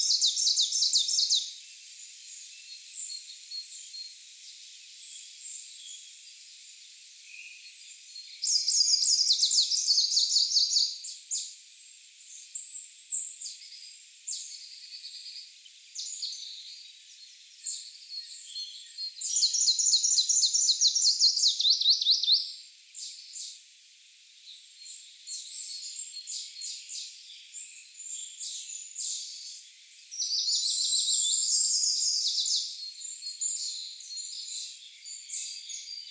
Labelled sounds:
Greenish Warbler (Phylloscopus trochiloides)
- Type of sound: song